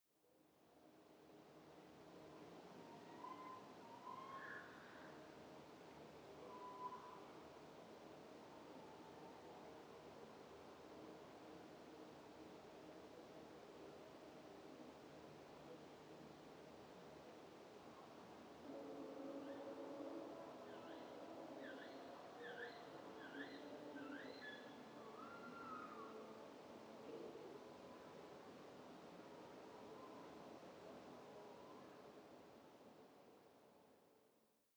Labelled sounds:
Tawny Owl (Strix aluco)
- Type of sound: song
- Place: Arnhem, Arnhem, Gelderland, Netherlands
- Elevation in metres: 10
- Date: 2017-09-25 00:35